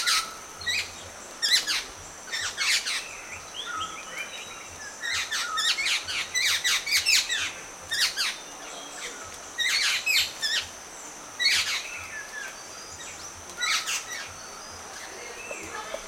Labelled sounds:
Orange-billed Babbler (Argya rufescens)
- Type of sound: call
- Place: Thurusevana Road, Ratnapura, Sabaragamuwa Province, Sri Lanka
- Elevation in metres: 320
- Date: 2016-12-03 08:00